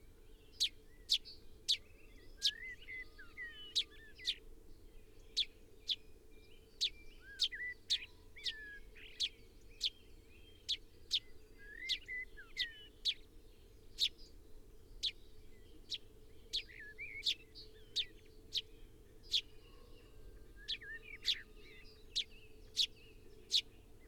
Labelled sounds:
Eurasian Tree Sparrow (Passer montanus)
- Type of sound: call